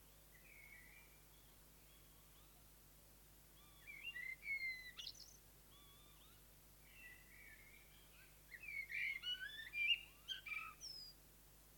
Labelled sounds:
Common Blackbird (Turdus merula)
- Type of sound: dawn song